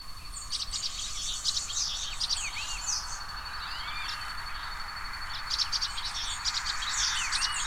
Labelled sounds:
Common Waxbill (Estrilda astrild)
- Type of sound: call
- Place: Arraial do Cabo, Rio de Janeiro, Brazil
- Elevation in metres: 0
- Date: 2004-07-27 08:30
- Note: ID certainty 100%. (Archiv. tape 325 side A track 1 seq. A)